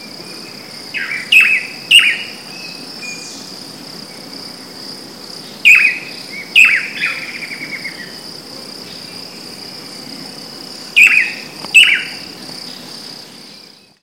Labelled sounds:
Blue Manakin (Chiroxiphia caudata)
- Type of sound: song